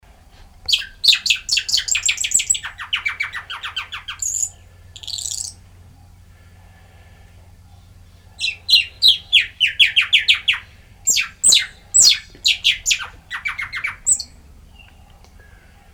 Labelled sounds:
White-browed Sparrow-Weaver (Plocepasser mahali)
- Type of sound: song
- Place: Hwange, Matabeleland North Province, Zimbabwe
- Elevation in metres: 1000
- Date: 2017-09-23 06:00
- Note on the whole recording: Dawn chorus by single bird (probably dominant male) from edge of nest